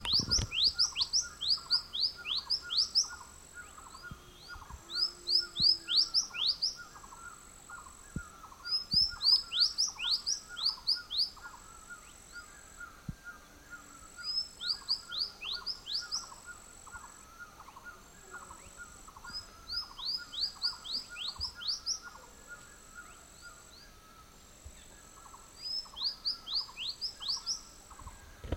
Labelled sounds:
Scarlet Minivet (Pericrocotus speciosus)
- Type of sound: song
- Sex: male
- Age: adult
- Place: latpanchar, Darjeeling, West Bengal, India
- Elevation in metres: 1100
- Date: 2020-05-08 14:00